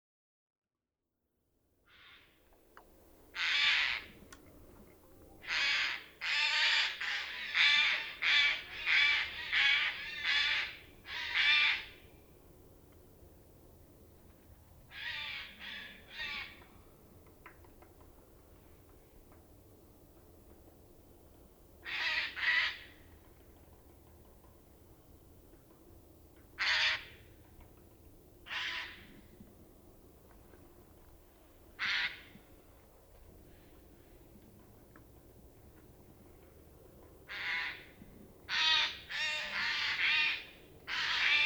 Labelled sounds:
Eurasian Jay (Garrulus glandarius)
- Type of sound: call
- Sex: female, male
- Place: Rotlia Stange, County of Hedmark, Norway
- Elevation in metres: 150
- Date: 2013-10-19 15:00